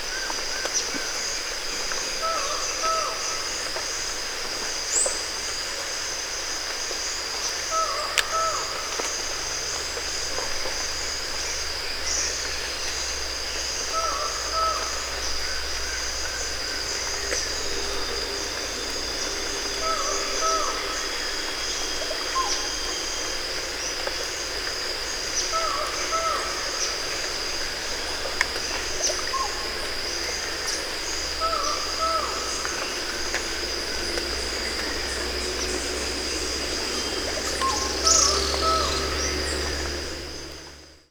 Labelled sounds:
Buckley's Forest Falcon (Micrastur buckleyi)
- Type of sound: song